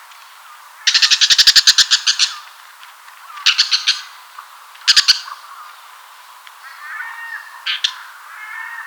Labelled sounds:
Brown Shrike (Lanius cristatus)
- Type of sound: song
- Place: Baikal Ringing Station, Tankhoy, Irkutsk, Russian Federation
- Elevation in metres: 440
- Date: 2018-05-28